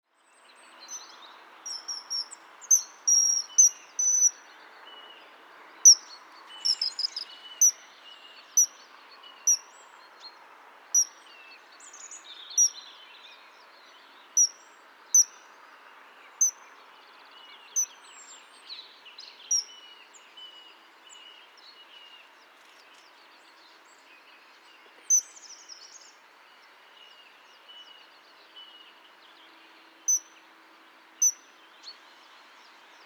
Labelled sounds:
Common Kingfisher (Alcedo atthis)
- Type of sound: call, song
- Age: adult
- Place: Västra Götalands län, Sweden
- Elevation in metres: 90
- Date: 2019-04-15 06:30